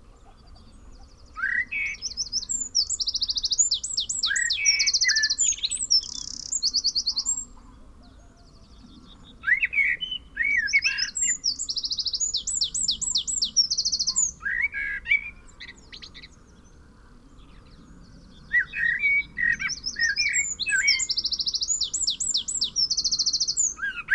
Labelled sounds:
Common Blackbird (Turdus merula)
- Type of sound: song